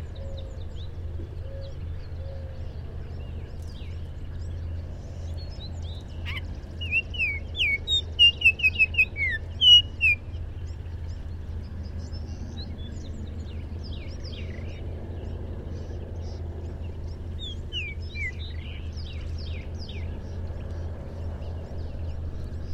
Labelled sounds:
Altamira Oriole (Icterus gularis)
- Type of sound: song